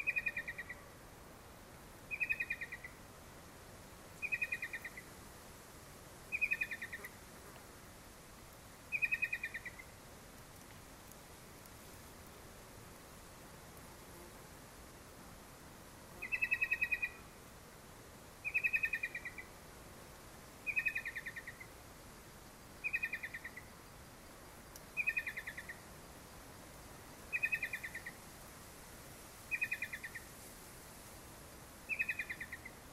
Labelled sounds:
Speckle-breasted Antpitta (Cryptopezus nattereri)
- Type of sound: call